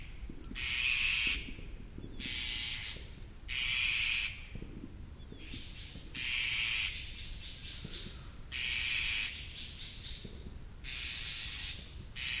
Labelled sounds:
Azure-winged Magpie (Cyanopica cyanus)
- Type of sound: alarm call
- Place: Hunan province Yueyang Dong Ting Lake, China
- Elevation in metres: 25
- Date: 2010-06-12